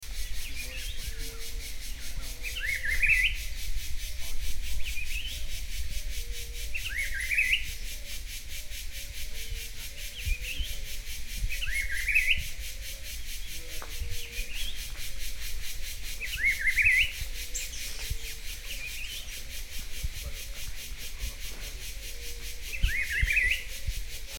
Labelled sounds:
Rufous-browed Peppershrike (Cyclarhis gujanensis)
- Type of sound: song
- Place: P.N. Mana Dulce, Cundinamarca?, Colombia
- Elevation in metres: 500
- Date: 2008-02-18 09:45